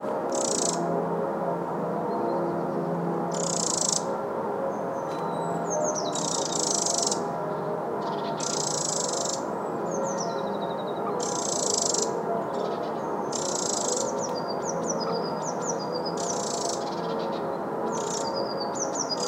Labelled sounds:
Eurasian Wren (Troglodytes troglodytes)
- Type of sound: call
- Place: Frankfurt am Main, Darmstadt, Hessen, Germany
- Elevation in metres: 140
- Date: 2021-01-03 10:30